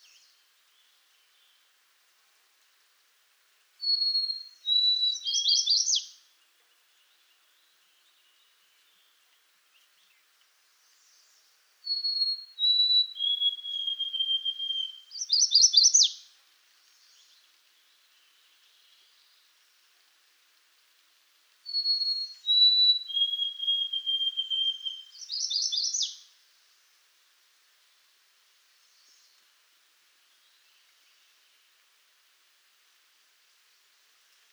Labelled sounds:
White-throated Sparrow (Zonotrichia albicollis)
- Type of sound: song